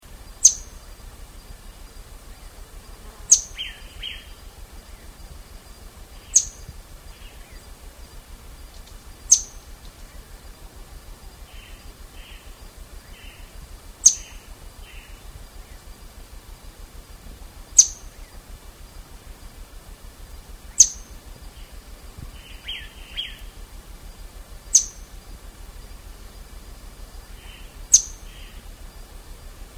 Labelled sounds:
Unadorned Flycatcher (Myiophobus inornatus)
- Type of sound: call
- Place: Tunquini Biological Station, Cotapata NP, La Paz, Bolivia
- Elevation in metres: 1500
- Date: 1999-09-26 10:17
- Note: One bird perched ca. 4 m up in understory. At 1750 m, in moderately degraded forest